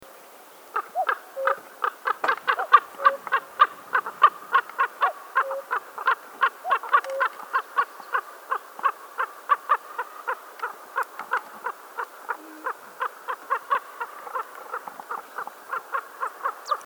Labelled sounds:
Northern Raven (Corvus corax)
- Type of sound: flight call
- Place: Mungunmorit, Töv (not exact location), Mongolia
- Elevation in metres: 1600
- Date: 2017-06-06 05:35